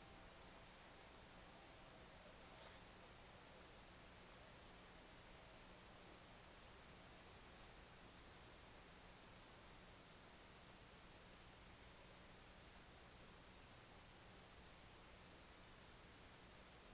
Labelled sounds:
Blue-and-black Tanager (Tangara vassorii)
- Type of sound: call